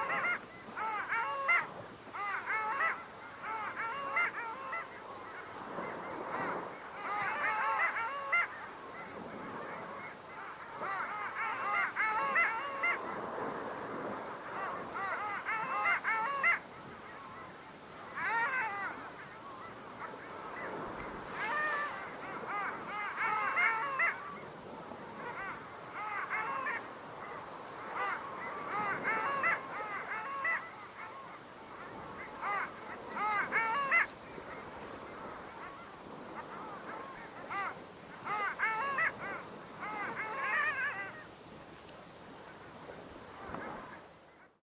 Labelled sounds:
Long-tailed Duck (Clangula hyemalis)
- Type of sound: song